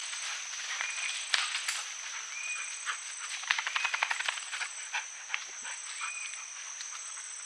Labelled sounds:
Bronzy Jacamar (Galbula leucogastra)
- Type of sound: call
- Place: Montsinéry, sentier du bagne des Annamites, French Guiana
- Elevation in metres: 20
- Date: 2017-11-03 11:00